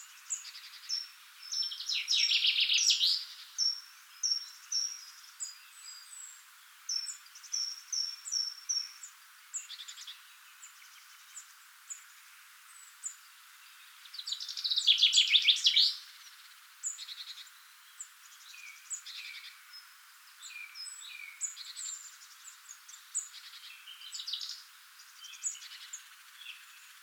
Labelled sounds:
Short-toed Treecreeper (Certhia brachydactyla)